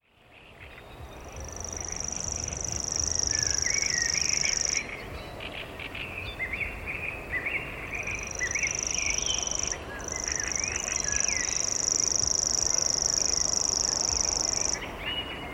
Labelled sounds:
Common Grasshopper Warbler (Locustella naevia)
- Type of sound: song
- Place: Berlin, Berlin, Germany
- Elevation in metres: 70
- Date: 2015-04-01 00:00